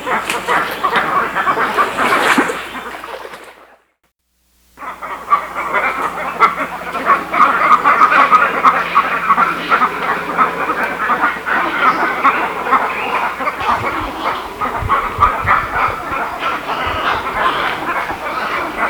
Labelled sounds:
Boat-billed Heron (Cochlearius cochlearius)
- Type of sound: call